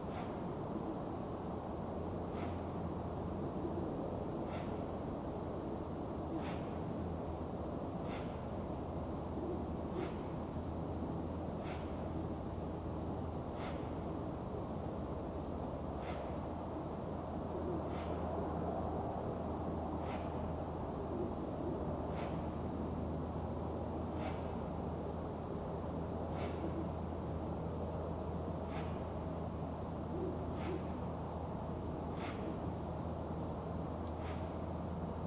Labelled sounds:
Ural Owl (Strix uralensis)
- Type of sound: call